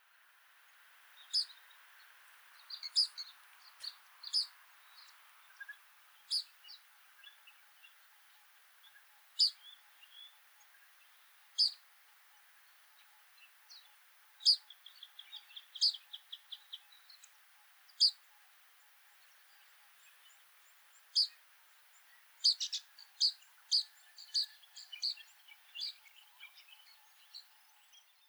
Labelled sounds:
Bronze Mannikin (Spermestes cucullata)
- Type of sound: call
- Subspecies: cucullata
- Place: Diembéring (fields SW), Oussouye, Casamance, Senegal
- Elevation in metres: 5
- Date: 2017-03-05 08:30
- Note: Small group (5-10 birds) flying around in dry rice fields